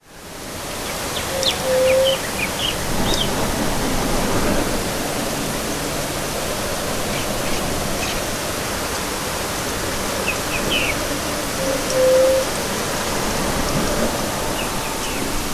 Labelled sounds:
White-tipped Dove (Leptotila verreauxi)
- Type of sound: song
- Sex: male
- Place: Aruba, Netherlands Antilles, Netherlands
- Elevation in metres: 0
- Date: 2013-05-18 19:00
- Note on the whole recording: in the background: Mimus gilvus